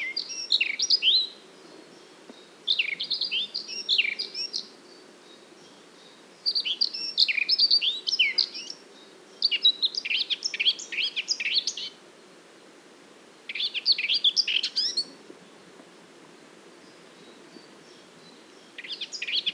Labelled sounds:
Eurasian Blackcap (Sylvia atricapilla)